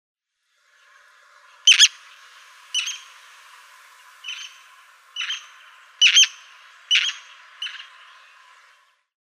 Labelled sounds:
Roseate Tern (Sterna dougallii)
- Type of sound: flight call
- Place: Marathon, Monroe, Florida, United States
- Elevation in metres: 0
- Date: 2013-07-04 08:12
- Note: flying between buildings where Roseate and Least Terns hang out, and I presume they nest